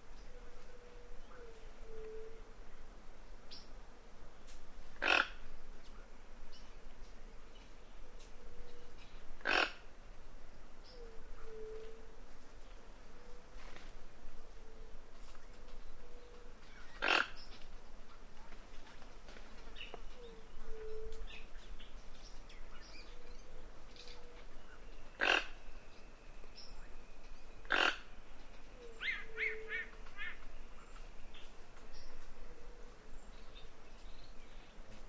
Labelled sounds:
Toco Toucan (Ramphastos toco)
- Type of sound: call